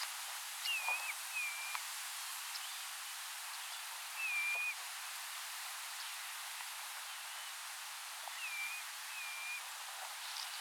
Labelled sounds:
Grey Plover (Pluvialis squatarola)
- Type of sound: call
- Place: Vorpommern-Greifswald (near Mesekenhagen), Mecklenburg-Vorpommern, Germany
- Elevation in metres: 0
- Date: 2019-09-23 08:35